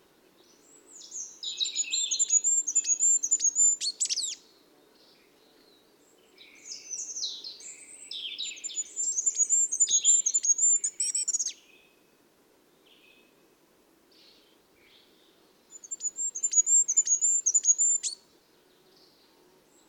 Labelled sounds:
Goldcrest (Regulus regulus)
- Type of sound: song